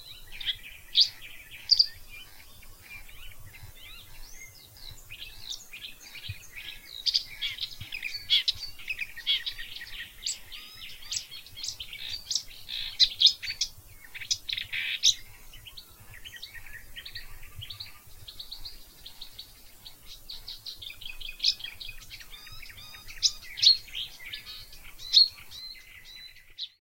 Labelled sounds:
Marsh Warbler (Acrocephalus palustris)